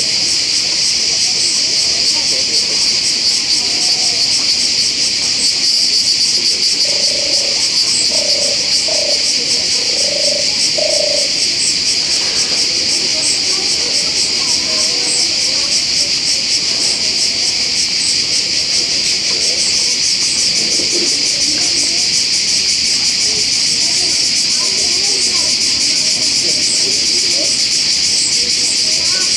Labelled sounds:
European Turtle Dove (Streptopelia turtur)
- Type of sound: song